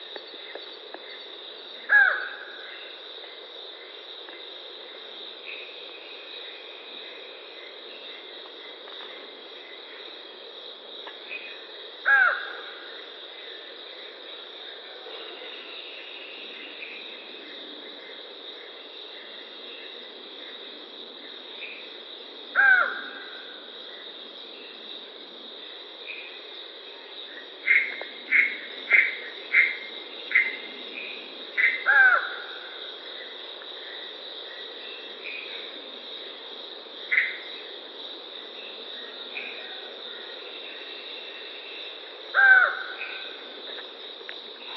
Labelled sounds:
Giant Scops Owl (Otus gurneyi)
- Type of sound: call
- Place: Mount Kitanglad Range Natural Park (near Malaybalay City), Bukidnon, Northern Mindanao, Philippines
- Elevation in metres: 1700
- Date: 2016-03-24 04:00